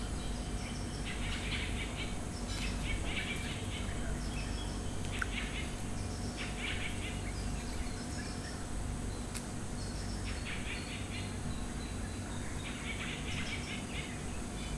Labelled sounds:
Yellow-throated Leaflove (Atimastillas flavicollis)
- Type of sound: song
- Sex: male
- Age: adult
- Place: Mangrove adyacent to the hotel, Hotel Gites de Kribi, Cameroon
- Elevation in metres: 10
- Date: 2019-03-20 08:00
- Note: Probaly same group but no sure